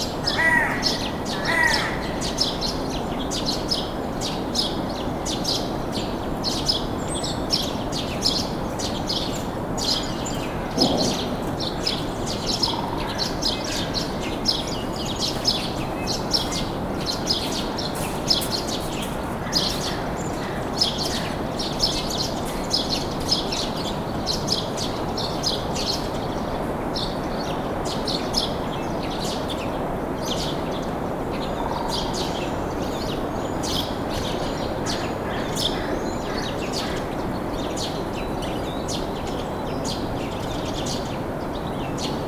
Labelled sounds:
Eurasian Tree Sparrow (Passer montanus)